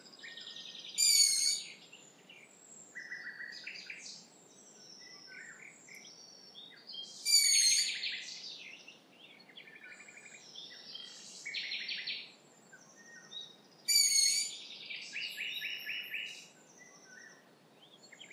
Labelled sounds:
Long-eared Owl (Asio otus)
- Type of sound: call
- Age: juvenile
- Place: Oder-Spree (near Storkow), Brandenburg, Germany
- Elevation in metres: 40
- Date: 2022-05-28 04:38